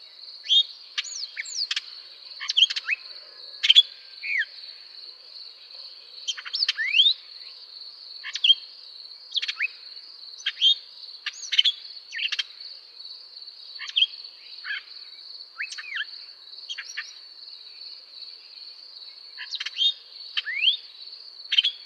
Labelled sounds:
Hooded Oriole (Icterus cucullatus)
- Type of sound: dawn song